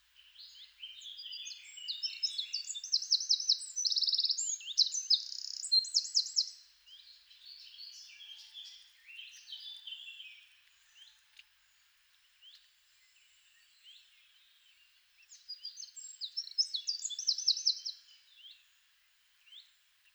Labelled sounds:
Eurasian Wren (Troglodytes troglodytes)
- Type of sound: song
- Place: Galez, Hautes-Pyrénées, Occitanie, France
- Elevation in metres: 460
- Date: 2020-05-03 05:30